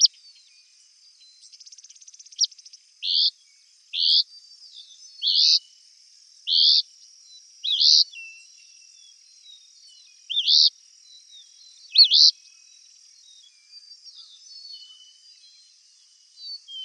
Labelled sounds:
Eastern Phoebe (Sayornis phoebe)